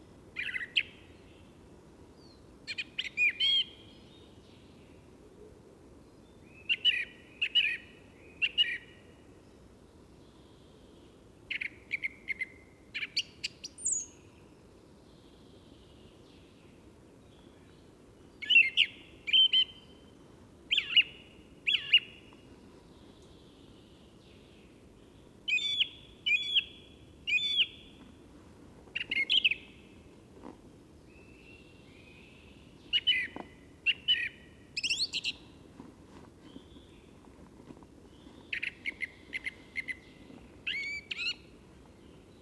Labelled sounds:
Song Thrush (Turdus philomelos)
- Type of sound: song